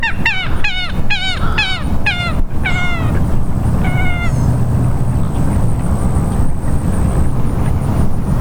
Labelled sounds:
Common Gallinule (Gallinula galeata)
- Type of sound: call
- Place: Lake City, Columbia County, Florida, United States
- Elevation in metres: 30
- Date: 2021-12-22 08:30
- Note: Many Common Gallinules present and 100s of American Coots, all on the banks and in the waters of Alligator Lake Park. Also Tricolored Herons and Snowy Egrets, but I think only the Common Gallinules are calling on this short recording